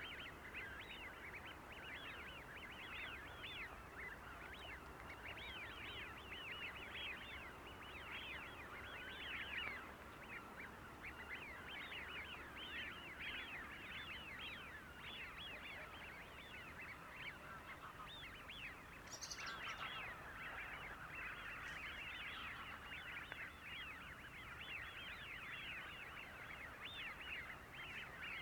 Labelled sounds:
Eurasian Wigeon (Mareca penelope)
- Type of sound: call